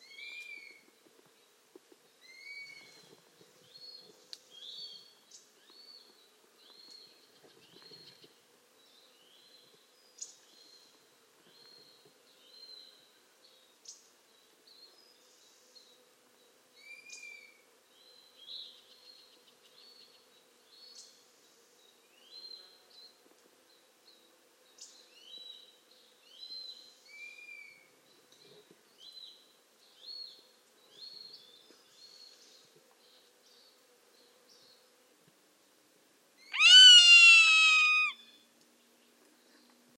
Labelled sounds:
Zone-tailed Hawk (Buteo albonotatus)
- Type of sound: call